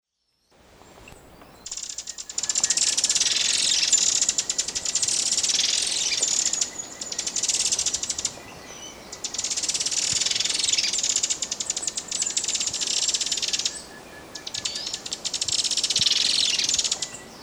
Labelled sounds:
Superciliaried Hemispingus (Thlypopsis superciliaris)
- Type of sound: call, duet, calls
- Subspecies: nigrifrons
- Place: Pichincha: Yanacocha, Volcán Pichincha, Ecuador
- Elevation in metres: 3500